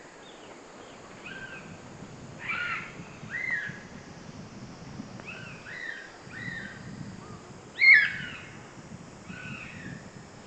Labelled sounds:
Lidth's Jay (Garrulus lidthi)
- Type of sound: call